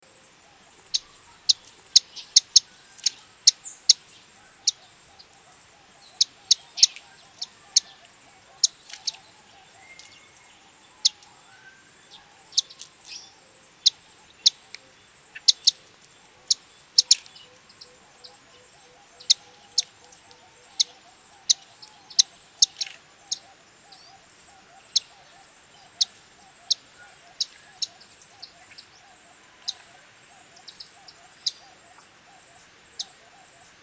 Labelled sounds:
Bar-breasted Firefinch (Lagonosticta rufopicta)
- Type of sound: call
- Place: Gibe Gorge, Ethiopia
- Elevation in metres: 1600
- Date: 2015-01-12 08:00